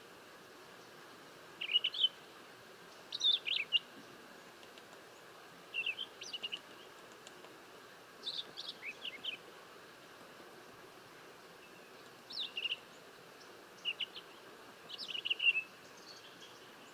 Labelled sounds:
Townsend's Solitaire (Myadestes townsendi)